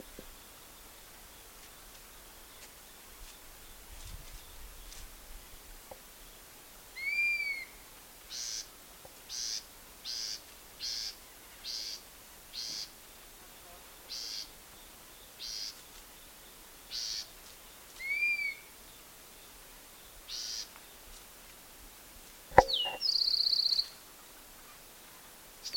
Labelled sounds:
Dusky-capped Flycatcher (Myiarchus tuberculifer)
- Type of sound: call
- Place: Aliso Spring, Pima County, Arizona, United States
- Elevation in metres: 1800
- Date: 2016-06-17 07:30